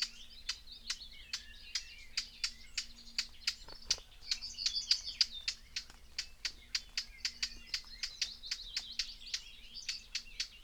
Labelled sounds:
Eurasian Blackcap (Sylvia atricapilla)